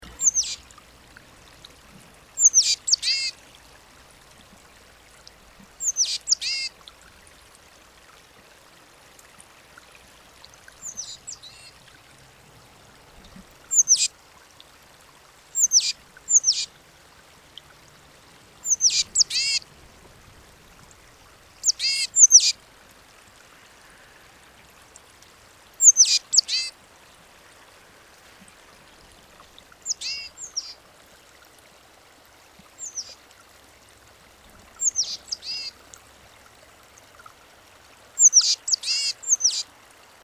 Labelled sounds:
Boreal Chickadee (Poecile hudsonicus)
- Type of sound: call
- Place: Chase Brook Bridge, North Maine Woods, Aroostook Co., Maine, United States
- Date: 2010-05-11 13:00